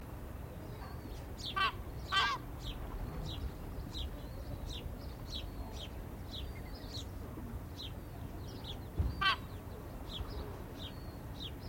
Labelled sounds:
Kelp Gull (Larus dominicanus)
- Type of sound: call
- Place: Laurie Southwick Parade/Gulf Harbour Ferry Terminal (near Whangaparaoa), Auckland, Auckland, New Zealand
- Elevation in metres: 0
- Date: 2020-01-15 09:00